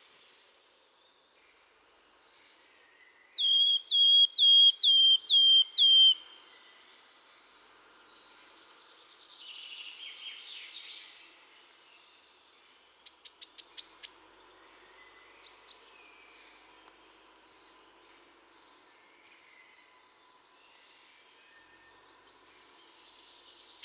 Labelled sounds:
Wood Warbler (Phylloscopus sibilatrix)
- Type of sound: alarm call